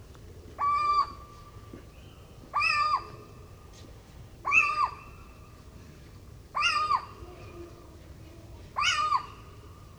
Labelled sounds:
Little Owl (Athene noctua)
- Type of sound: song
- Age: adult
- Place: Routot, mare Mande, France
- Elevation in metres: 130
- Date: 2022-04-14 00:16
- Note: Mare Mande, Routot (27)